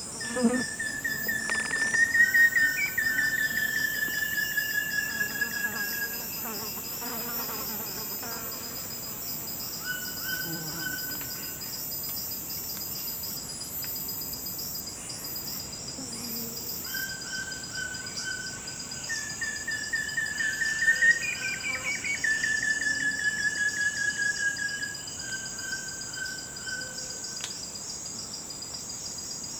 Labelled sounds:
Rufous-fronted Antthrush (Formicarius rufifrons)
- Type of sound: song